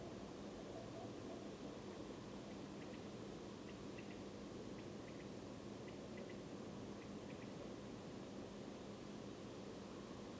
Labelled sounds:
Common Quail (Coturnix coturnix)
- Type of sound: call, song
- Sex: male
- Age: adult
- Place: Great Britain (near Scopwick), Lincolnshire, England, United Kingdom
- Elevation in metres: 20
- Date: 2021-07-16 03:35